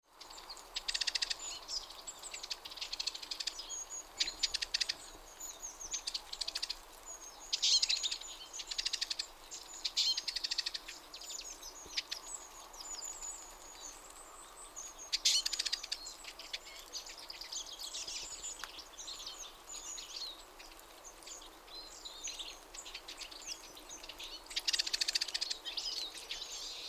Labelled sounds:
Eurasian Siskin (Spinus spinus)
- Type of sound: call, song
- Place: Gmina Lipowiec Kościelny (near Lipowiec Kościelny), mławski, mazowieckie, Poland
- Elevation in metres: 150
- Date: 2017-02-15 10:00
- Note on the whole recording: Feeding birds